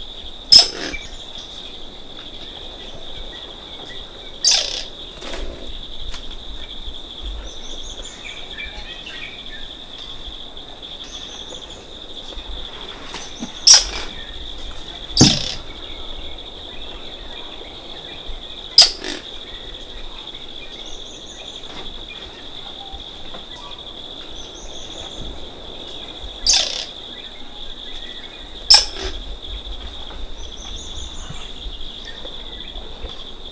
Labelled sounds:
Blue Coua (Coua caerulea)
- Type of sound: call